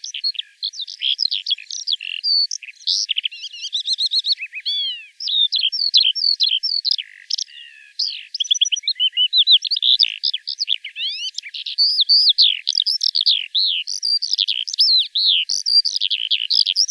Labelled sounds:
Eurasian Skylark (Alauda arvensis)
- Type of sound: song